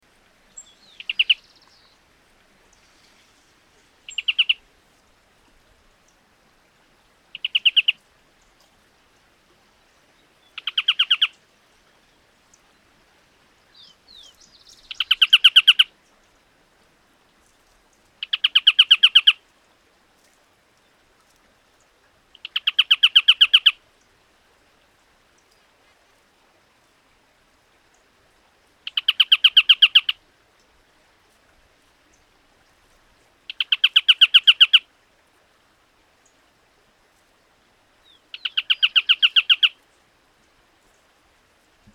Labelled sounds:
Ochre-flanked Tapaculo (Eugralla paradoxa)
- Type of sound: song
- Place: Parque Nacional Nahuelbuta entrance road, VIII Region, Chile
- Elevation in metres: 600
- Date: 2012-11-08 11:20
- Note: full song from a bird in response to playback. While the bird was singing it was perched about 1m off the ground in a dense roadside bamboo patch